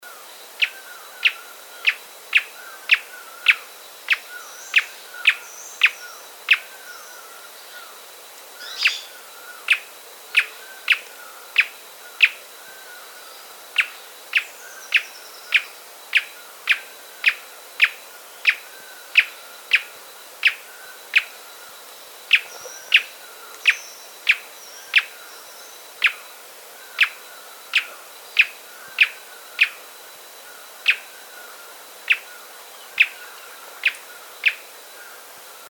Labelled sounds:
Black-bellied Antwren (Formicivora melanogaster)
- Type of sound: song
- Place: Boa Nova, BA - dry forest, Brazil
- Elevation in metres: 730
- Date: 2007-09-21 05:49